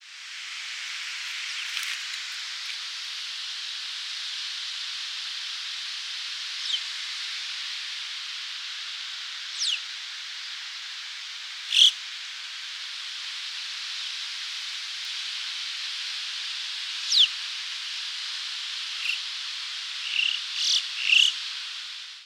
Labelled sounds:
Alpine Chough (Pyrrhocorax graculus)
- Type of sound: call
- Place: Gemeinde Sölden (near Vent), Imst, Tirol, Austria
- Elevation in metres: 2400
- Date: 2017-07-06 14:00